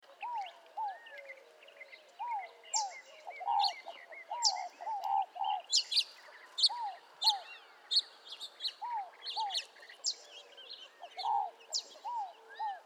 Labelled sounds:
Inca Dove (Columbina inca)
- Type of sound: song, excited song-call
- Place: Portal, Arizona, United States
- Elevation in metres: 1400
- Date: 2022-07-20 06:21